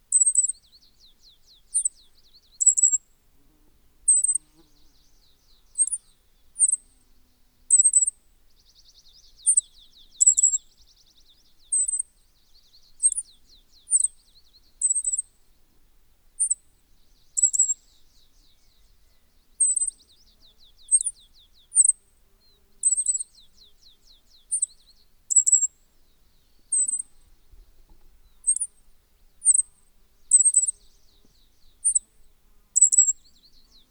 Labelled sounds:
Black-masked Finch (Coryphaspiza melanotis)